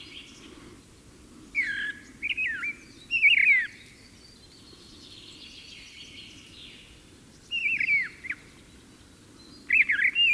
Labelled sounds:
Mistle Thrush (Turdus viscivorus)
- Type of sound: song